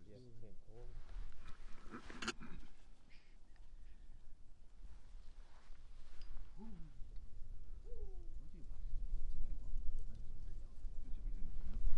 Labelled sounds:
Pharaoh Eagle-Owl (Bubo ascalaphus)
- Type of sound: song